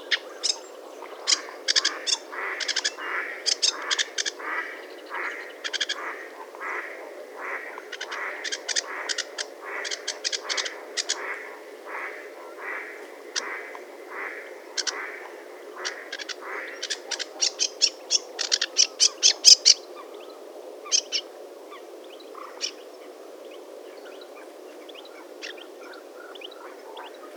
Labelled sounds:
Sedge Warbler (Acrocephalus schoenobaenus)